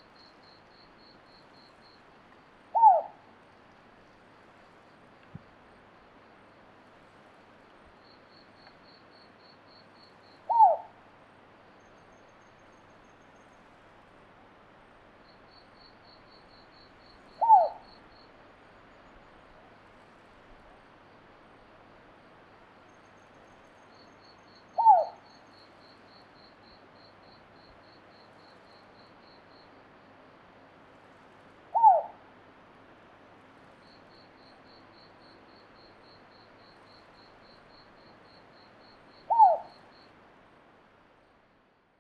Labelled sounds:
Collared Scops Owl (Otus lettia)
- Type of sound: song